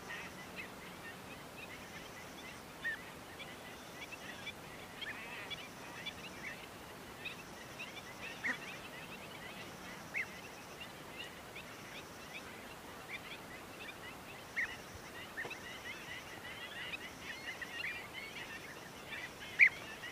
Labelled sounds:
European Bee-eater (Merops apiaster)